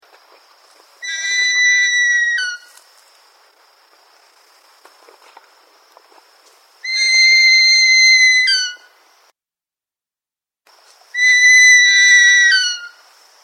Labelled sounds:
Solitary Eagle (Buteogallus solitarius)
- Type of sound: call
- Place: Camp on east slope Cerro Bufete, Chuquisaca, Bolivia
- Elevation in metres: 1500
- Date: 1992-03-20 14:00
- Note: Juvenile, perched in a tree. Calls at my approach. Midday. Not at the camp, but higher up on the slope, at about 1800 m